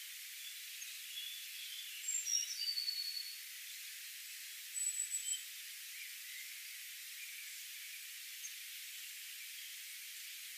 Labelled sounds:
Eurasian Blue Tit (Cyanistes caeruleus)